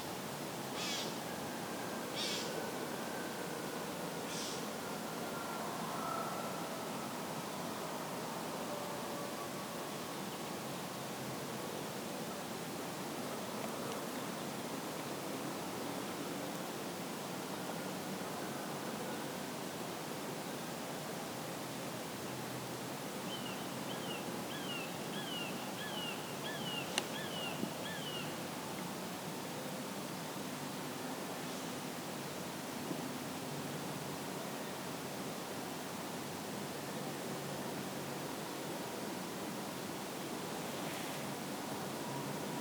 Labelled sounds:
Grey Catbird (Dumetella carolinensis)
- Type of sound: call